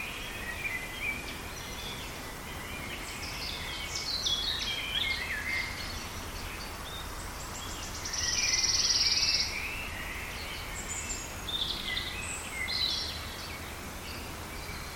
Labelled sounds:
Wood Warbler (Phylloscopus sibilatrix)
- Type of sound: song